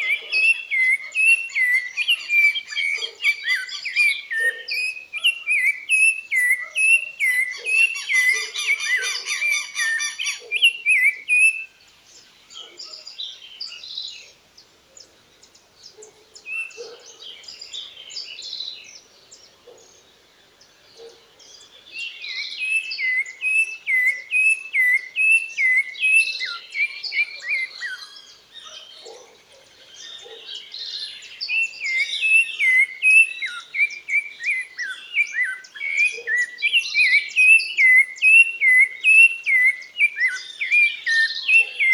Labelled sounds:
Rufous-bellied Thrush (Turdus rufiventris)
- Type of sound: song